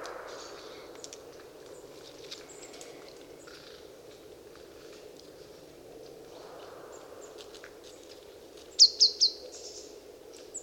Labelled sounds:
Long-tailed Tit (Aegithalos caudatus)